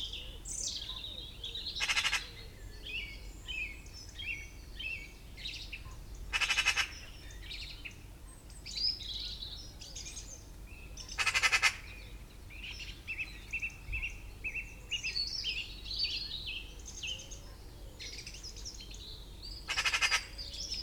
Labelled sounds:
Eurasian Magpie (Pica pica)
- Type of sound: call